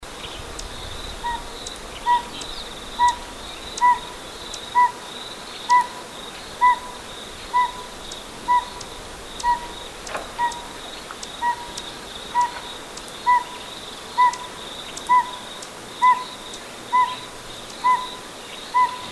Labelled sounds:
Northern Pygmy Owl (Glaucidium californicum)
- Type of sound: call
- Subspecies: pinicola
- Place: Arizona Scenic National Trailhead Parking, Slate Creek Divide, Maricopa County, Arizona, United States
- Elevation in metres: 1800
- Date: 2014-06-07 09:02